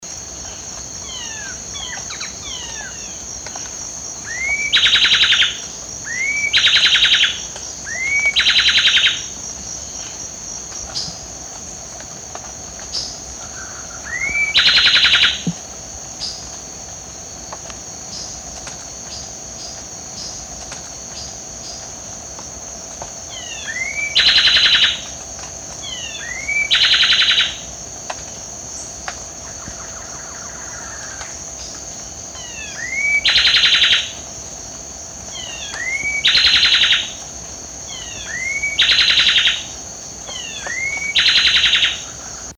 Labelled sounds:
Coraya Wren (Pheugopedius coraya)
- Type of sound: call
- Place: PNN Amacaycau, Leticia, Amazonas, Colombia
- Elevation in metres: 110